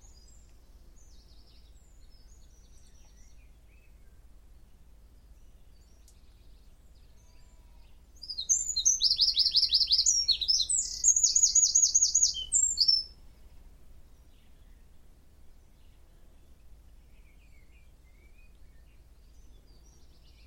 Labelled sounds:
Eurasian Wren (Troglodytes troglodytes)
- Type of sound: song